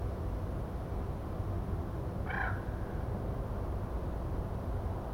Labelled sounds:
Common Moorhen (Gallinula chloropus)
- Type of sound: nocturnal flight call
- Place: Bodegraven, Bodegraven-Reeuwijk, Zuid-Holland, Netherlands
- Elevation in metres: 0
- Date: 2020-11-18 2:42
- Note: loud and clear, but what is it? Any suggestions on an ID for this bird?